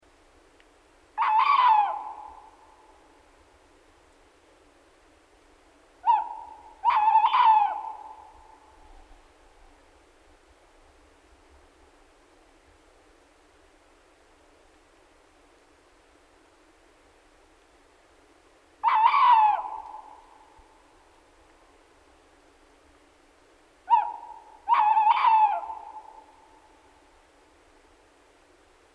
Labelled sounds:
Tawny Owl (Strix aluco)
- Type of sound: song
- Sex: male
- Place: Gmina Lipowiec Kościelny (near Lewiczyn), Mława County, Masovian Voivodeship, Poland
- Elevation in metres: 160
- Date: 2014-04-22 22:00
- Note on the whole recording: Song recorded during the counting owls. Habitat: old mixed forest